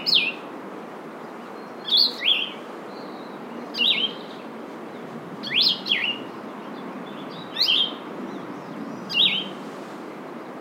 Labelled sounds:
Cassin's Vireo (Vireo cassinii)
- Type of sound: song